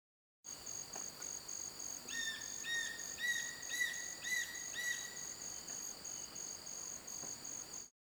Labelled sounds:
Moluccan Goshawk (Accipiter henicogrammus)
- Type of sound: call
- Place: Miaf Kilometer 32, Halmahera Island, Indonesia
- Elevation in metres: 620
- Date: 2012-05-15 11:30